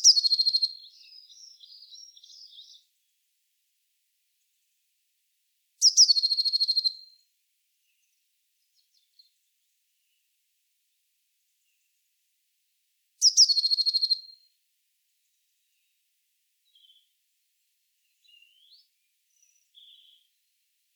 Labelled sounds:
Eurasian Blue Tit (Cyanistes caeruleus)
- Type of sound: song